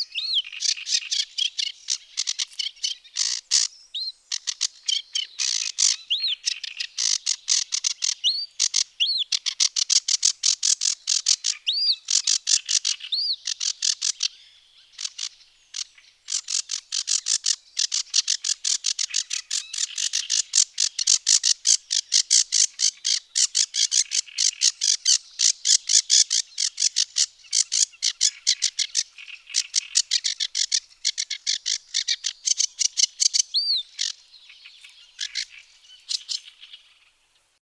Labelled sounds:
Sedge Warbler (Acrocephalus schoenobaenus)
- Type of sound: song